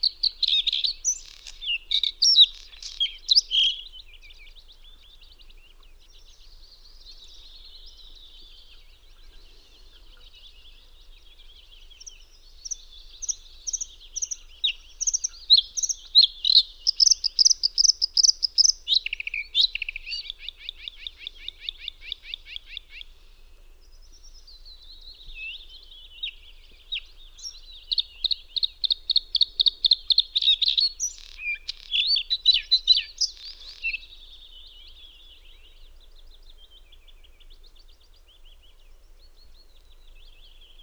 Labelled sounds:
Bluethroat (Luscinia svecica)